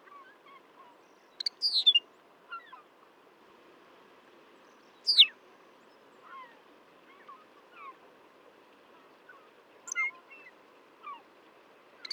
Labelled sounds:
Lapland Longspur (Calcarius lapponicus)